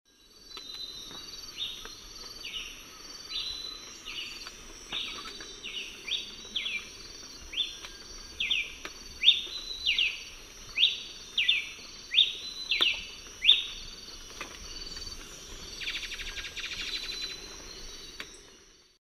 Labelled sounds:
Masked Crimson Tanager (Ramphocelus nigrogularis)
- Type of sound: call, subsong
- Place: Sucumbíos: 'Sacha Lodge', n bank Río Napo, Ecuador
- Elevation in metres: 220